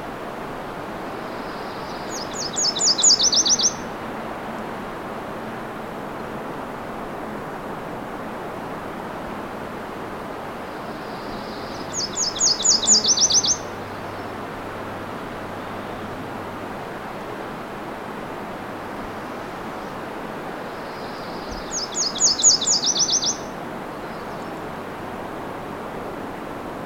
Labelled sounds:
Nashville Warbler (Leiothlypis ruficapilla)
- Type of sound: song